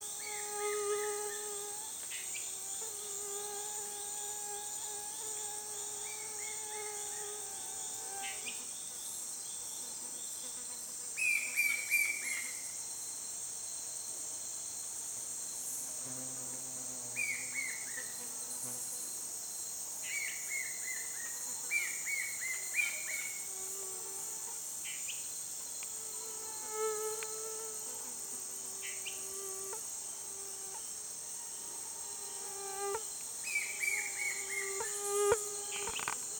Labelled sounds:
Cream-colored Woodpecker (Celeus flavus)
- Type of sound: call
- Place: San José de Payamino, Loreto, Orellana, Ecuador
- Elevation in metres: 300
- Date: 2019-03-29 13:00